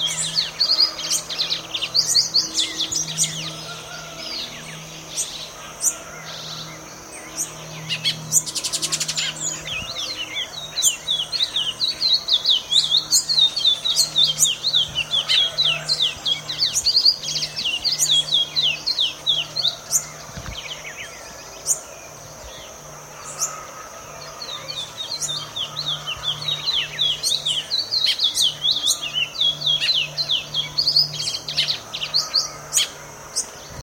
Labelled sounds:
Variable Seedeater (Sporophila corvina)
- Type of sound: song